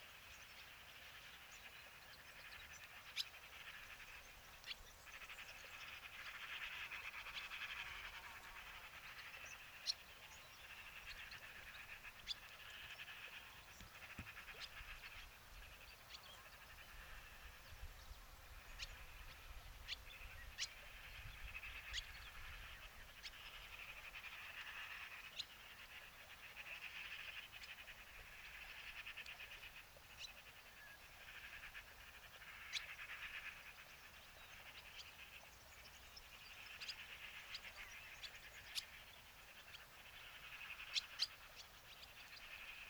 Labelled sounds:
Barn Swallow (Hirundo rustica)
- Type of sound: flight call